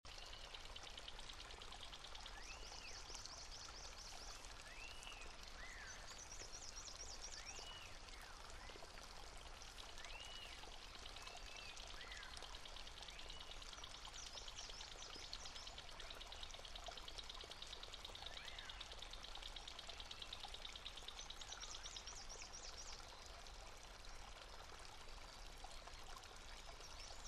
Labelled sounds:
Brown Bush Warbler (Locustella luteoventris)
- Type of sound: song
- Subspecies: luteoventris
- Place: Longcanggou, Yingjing, Sichuan, China
- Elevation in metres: 1800
- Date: 2016-06-08 09:30